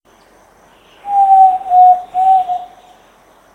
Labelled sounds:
Yellow-legged Tinamou (Crypturellus noctivagus)
- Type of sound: song
- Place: Reserva Natural Salto Morato, Guaraqueçaba, Paraná, Brazil
- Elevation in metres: 30
- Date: 2014-01-13 15:00